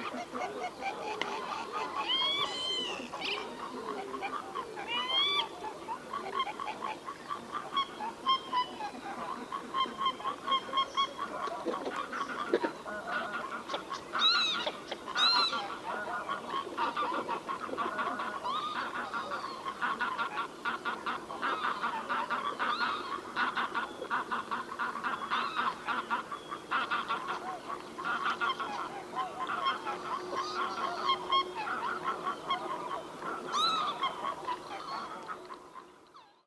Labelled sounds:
Northern Shoveler (Spatula clypeata)